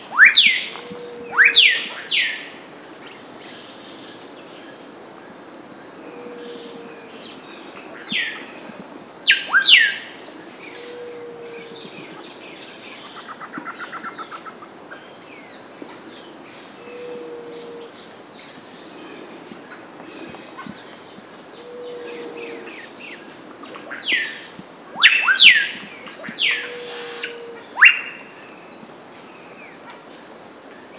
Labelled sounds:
Melodious Blackbird (Dives dives)
- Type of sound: song
- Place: The Lodge at Pico Bonito, El Pino, Atlantida, Honduras
- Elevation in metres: 120
- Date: 2017-01-13 13:00